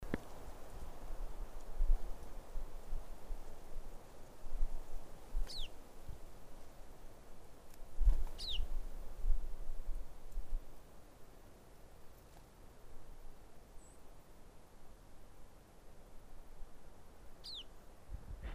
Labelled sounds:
Painted Whitestart (Myioborus pictus)
- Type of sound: alarm call, call
- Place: Huachuca Canyon, Cochise County, Arizona, United States
- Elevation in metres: 1800
- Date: 2016-04-30 09:00